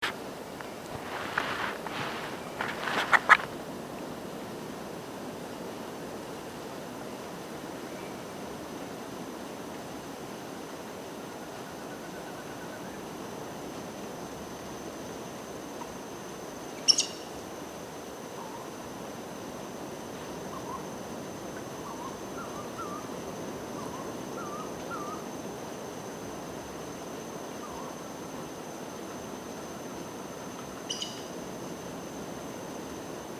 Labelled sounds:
Stripe-billed Aracari (Pteroglossus sanguineus)
- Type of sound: call, song
- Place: PNN Uramba Bahía Málaga -Buenaventura, Valle del Cauca, Colombia
- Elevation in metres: 24
- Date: 2015-07-19 09:42
- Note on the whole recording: Especie posada en la rama alta de un arbol. A 300 mt del mar, en un lugar de bosque humedo tropical